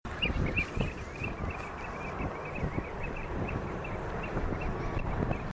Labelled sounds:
Common Ringed Plover (Charadrius hiaticula)
- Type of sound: song, in flight
- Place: Ludo (Quinta do Lago near Almancil), Loulé, Faro, Portugal
- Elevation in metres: 0
- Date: 2019-08-20 11:00